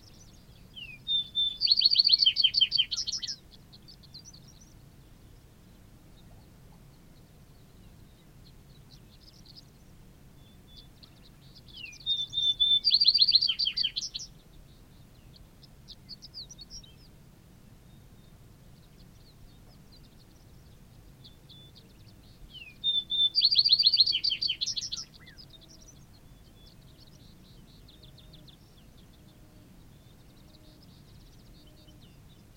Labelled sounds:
Vesper Sparrow (Pooecetes gramineus)
- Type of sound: song